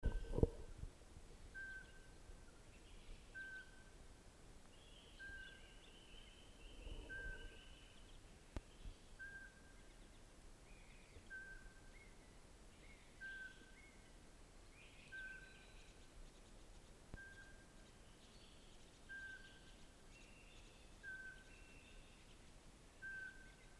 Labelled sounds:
Eurasian Pygmy Owl (Glaucidium passerinum)
- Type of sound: song
- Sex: male
- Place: Uppsala, Uppsala län, Sweden
- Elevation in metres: 40
- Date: 2020-04-10 20:30